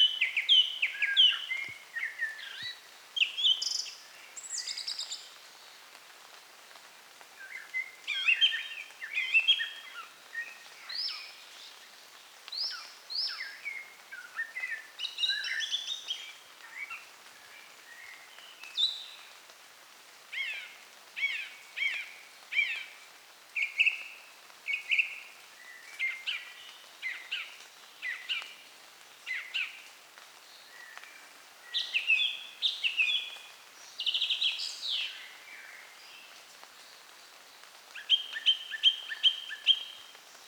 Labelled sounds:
Song Thrush (Turdus philomelos)
- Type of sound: song